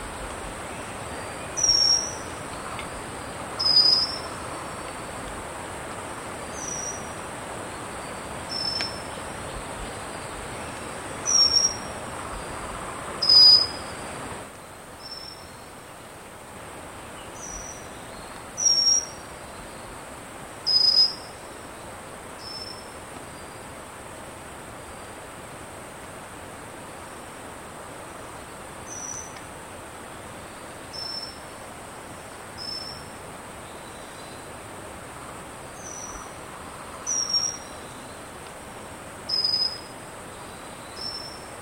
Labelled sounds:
Pygmy Cupwing (Pnoepyga pusilla)
- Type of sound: song